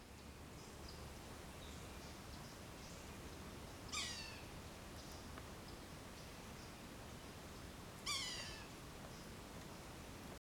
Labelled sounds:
Yellow-bellied Sapsucker (Sphyrapicus varius)
- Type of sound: alarm call
- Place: El Boquerón, Honduras
- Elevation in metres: 1300
- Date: 2012-12-20 10:30